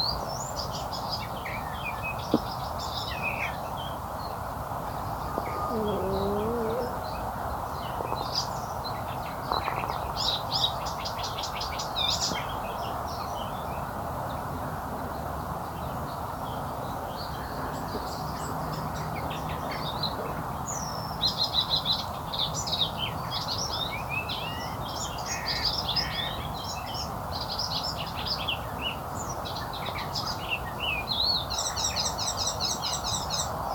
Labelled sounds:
Icterine Warbler (Hippolais icterina)
- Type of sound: song